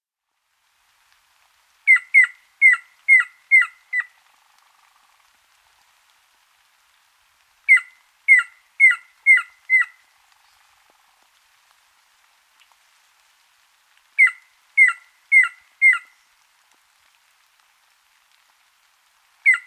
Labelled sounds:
Cajamarca Antpitta (Grallaria cajamarcae)